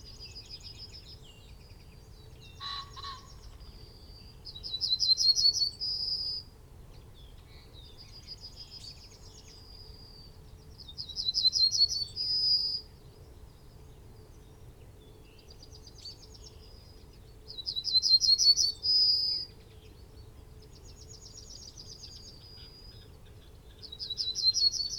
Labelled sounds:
Yellowhammer (Emberiza citrinella)
- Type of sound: song